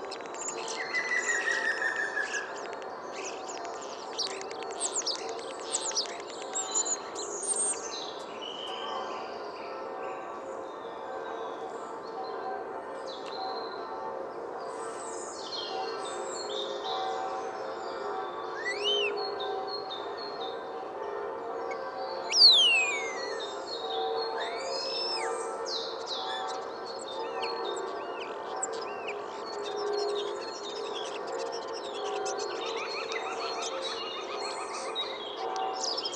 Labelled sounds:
Common Starling (Sturnus vulgaris)
- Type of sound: song